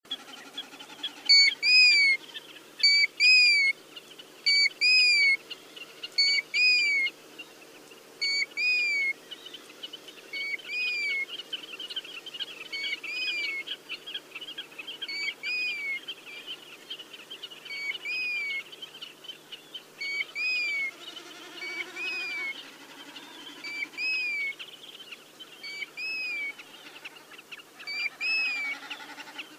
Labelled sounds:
European Golden Plover (Pluvialis apricaria)
- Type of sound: song
- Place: Vik í Myrdal, Iceland
- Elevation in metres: 20
- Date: 2010-06-08 7:00